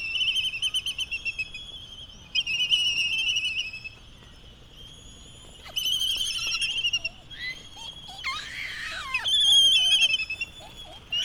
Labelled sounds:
Laysan Albatross (Phoebastria immutabilis)
- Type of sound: call